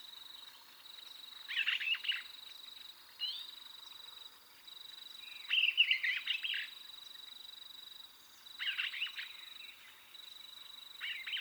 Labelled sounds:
Eastern Bluebird (Sialia sialis)